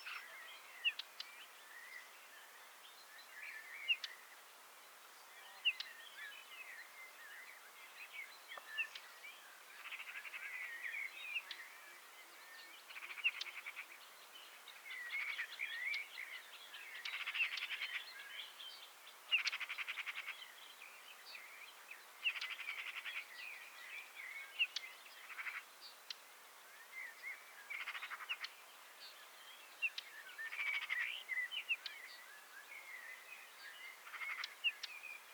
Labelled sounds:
Whinchat (Saxicola rubetra)
- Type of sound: alarm call